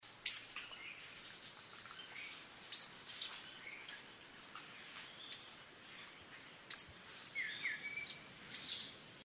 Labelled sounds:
Checker-throated Stipplethroat (Epinecrophylla fulviventris)
- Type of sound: call
- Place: Sendero El Valle - Utria (first part), Colombia
- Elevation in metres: 30
- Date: 2014-03-06